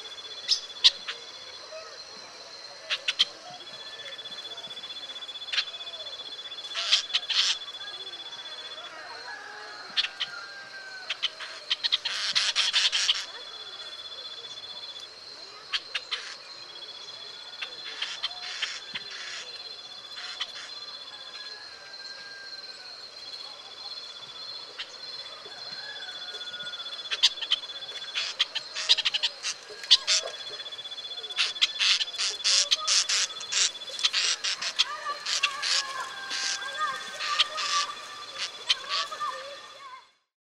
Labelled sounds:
Holub's Golden Weaver (Ploceus xanthops)
- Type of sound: call